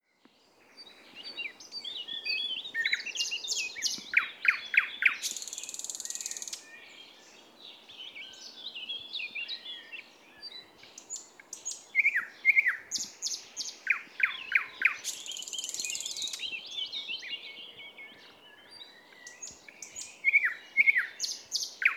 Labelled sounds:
Thrush Nightingale (Luscinia luscinia)
- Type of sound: song
- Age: adult
- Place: Warszawa, Warszawa, mazowieckie, Poland
- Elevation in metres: 80
- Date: 2020-05-14 08:00
- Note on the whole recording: Riparian forest. Thicket layer